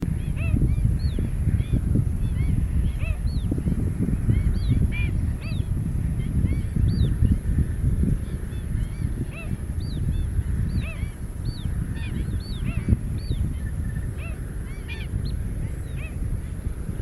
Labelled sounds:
Pied Stilt (Himantopus leucocephalus)
- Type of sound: call
- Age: adult
- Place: Peninsular Malaysia (near Kampung Gajah), Perak, Malaysia
- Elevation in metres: 10
- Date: 2021-10-23 08:00